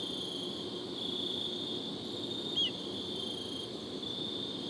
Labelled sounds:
Rose-breasted Grosbeak (Pheucticus ludovicianus)
- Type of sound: nocturnal flight call
- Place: Elkins Park, PA, United States
- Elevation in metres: 60
- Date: 2023-09-27 00:40